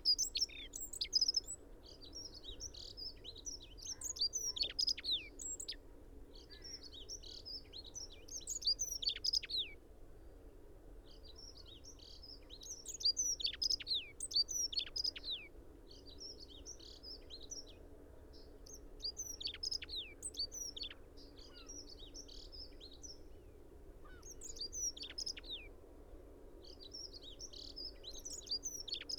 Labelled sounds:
Dunnock (Prunella modularis)
- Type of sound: song